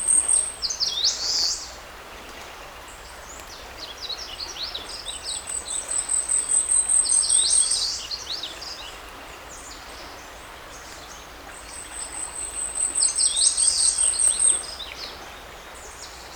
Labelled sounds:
Asian Stubtail (Urosphena squameiceps)
- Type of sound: song